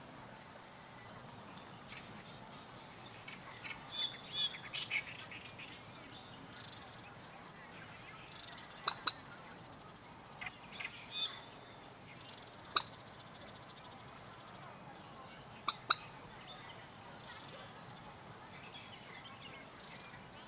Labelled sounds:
Common Moorhen (Gallinula chloropus)
- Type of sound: call